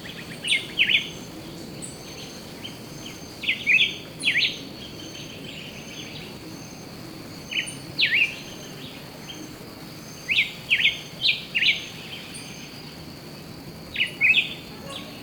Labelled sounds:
Black-whiskered Vireo (Vireo altiloquus)
- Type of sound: song